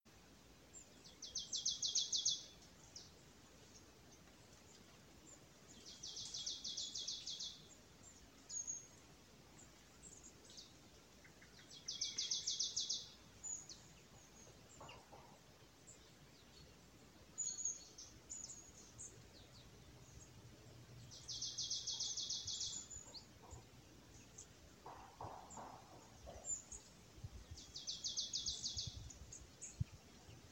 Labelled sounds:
Marsh Tit (Poecile palustris)
- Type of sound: song
- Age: adult
- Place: Vardarac, Općina Bilje, Osijek-Baranja County, Croatia
- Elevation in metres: 80
- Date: 2022-01-28 11:00
- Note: singing and foraging mid canopy